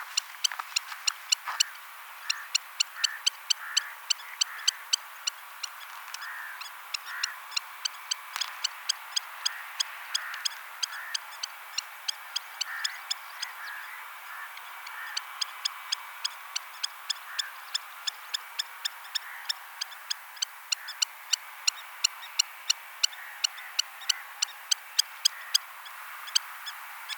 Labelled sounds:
Spur-winged Lapwing (Vanellus spinosus)